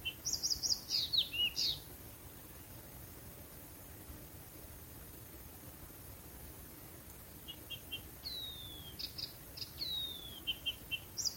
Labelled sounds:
Blyth's Reed Warbler (Acrocephalus dumetorum)
- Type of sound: song